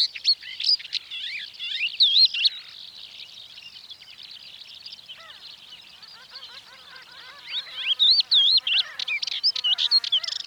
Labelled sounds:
Pin-tailed Sandgrouse (Pterocles alchata)
- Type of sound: flight call